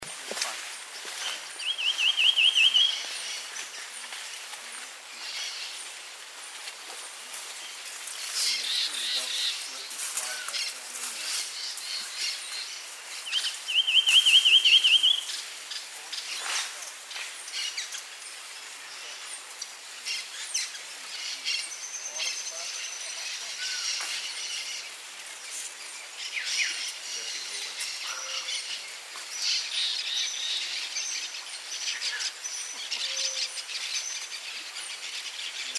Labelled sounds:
Ashy-headed Greenlet (Hylophilus pectoralis)
- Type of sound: call, song
- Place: Itacoatiara, State of Amazonas, Brazil
- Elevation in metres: 10
- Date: 2015-09-17 13:00
- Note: Song and call (long enough after playback that I believe this to be "natural") from a bird perched about 5-8m up in vine-tangled trees along small creek